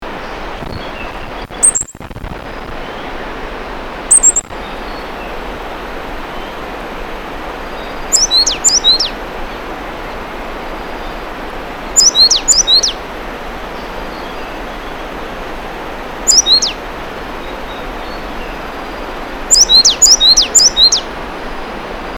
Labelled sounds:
Yellow-bellied Tit (Pardaliparus venustulus)
- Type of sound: song
- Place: Emei Feng, Fujian, China
- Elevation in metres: 950
- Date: 2014-06-15 10:30